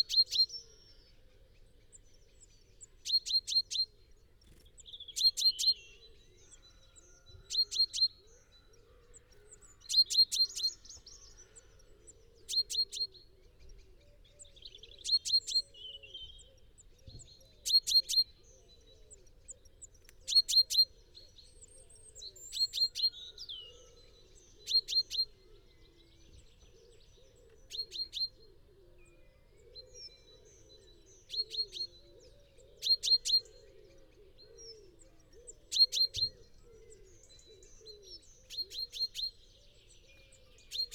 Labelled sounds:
Great Tit (Parus major)
- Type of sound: call